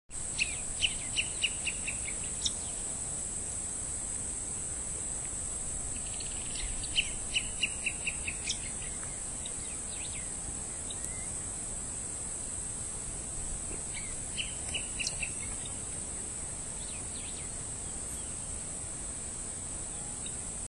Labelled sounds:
Greater Thornbird (Phacellodomus ruber)
- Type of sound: call, song
- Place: Artigas- Colonia Palma, Uruguay
- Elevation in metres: 70
- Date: 2020-02-23 16:00